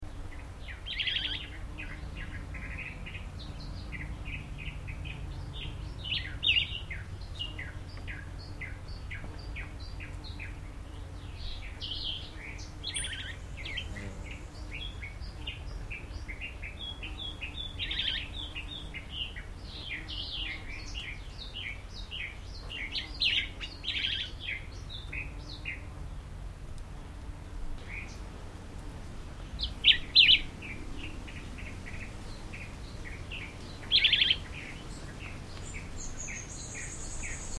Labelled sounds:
Black-whiskered Vireo (Vireo altiloquus)
- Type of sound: song
- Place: Andros, Bahamas
- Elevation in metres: 0
- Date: 2010-04-26
- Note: trill by male with song